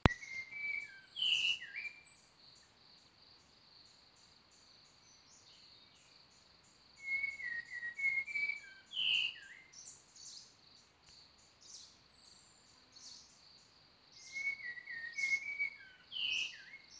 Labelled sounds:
Spot-winged Thrush (Geokichla spiloptera)
- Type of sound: call
- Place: Sinharaja Forest Reserve, Sri Lanka
- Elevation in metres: 650
- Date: 2016-11-24 09:20
- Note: Unknown identity. Request help. Recording done in the higher altitude regions of Sinharaja rain forest